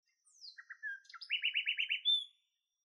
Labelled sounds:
Sinaloa Wren (Thryophilus sinaloa)
- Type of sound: song
- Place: Chapala, Jalisco, Mexico
- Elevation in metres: 1700
- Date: 2016-08-10 10:30